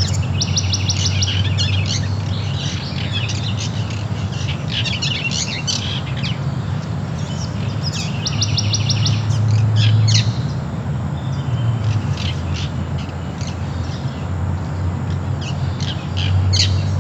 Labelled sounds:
Orange-chinned Parakeet (Brotogeris jugularis)
- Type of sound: call, song, subsong
- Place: Codazzi Park (near Turmero), Santiago Mariño, Aragua, Venezuela
- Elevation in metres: 480
- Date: 2023-08-13 08:30